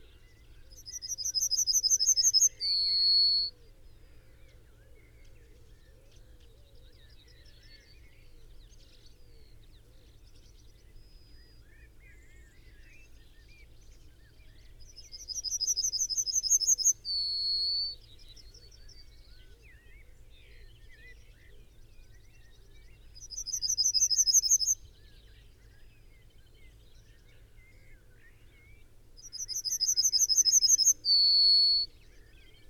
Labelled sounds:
Yellowhammer (Emberiza citrinella)
- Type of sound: song